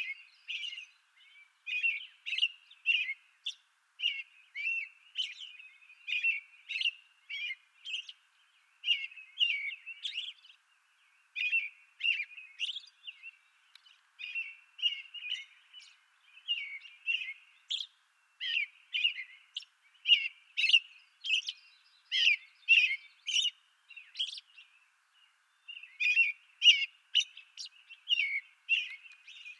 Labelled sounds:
American Robin (Turdus migratorius)
- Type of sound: dawn song